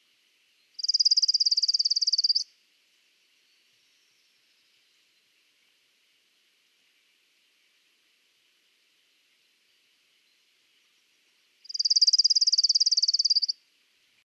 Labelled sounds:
Orange-crowned Warbler (Leiothlypis celata)
- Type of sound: song